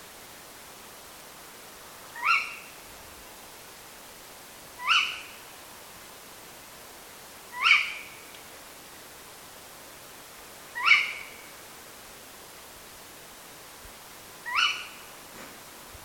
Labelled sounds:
Tawny Owl (Strix aluco)
- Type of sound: call